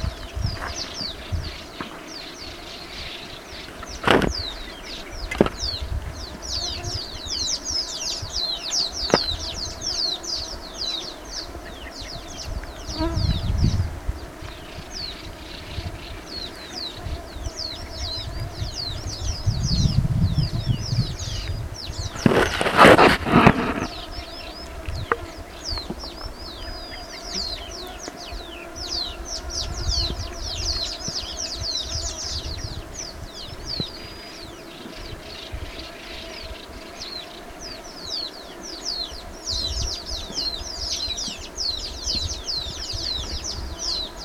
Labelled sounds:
Siberian House Martin (Delichon lagopodum)